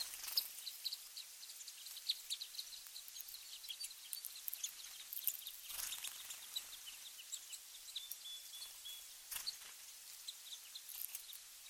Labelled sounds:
Red Crossbill (Loxia curvirostra)